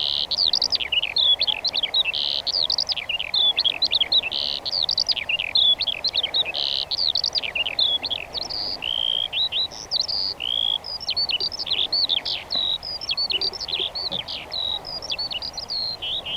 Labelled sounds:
Eurasian Skylark (Alauda arvensis)
- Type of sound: song